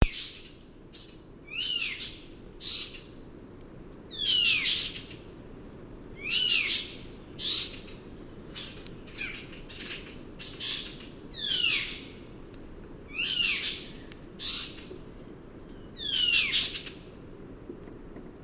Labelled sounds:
Black-bellied Cuckooshrike (Edolisoma montanum)
- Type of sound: call
- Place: Near Yabogema, Ibele trail, Papua, Indonesia
- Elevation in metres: 2700
- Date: 2017-10-03 09:30